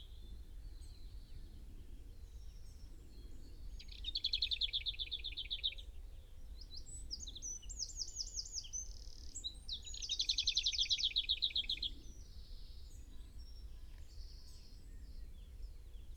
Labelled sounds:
Lesser Whitethroat (Curruca curruca)
- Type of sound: song